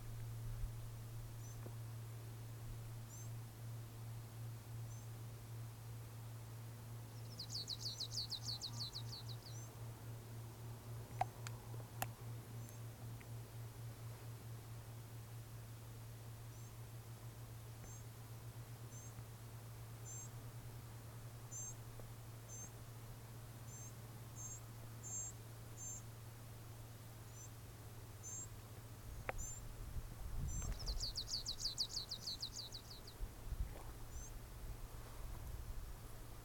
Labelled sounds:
Stripe-tailed Yellow Finch (Sicalis citrina)
- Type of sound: song